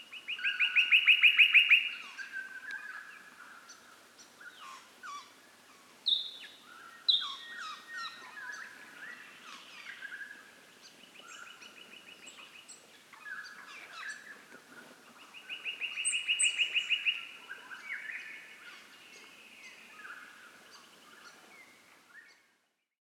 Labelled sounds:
White-throated Treecreeper (Cormobates leucophaea)
- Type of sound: call